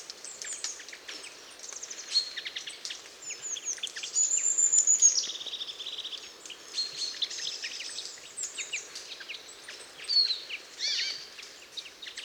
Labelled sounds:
Brambling (Fringilla montifringilla)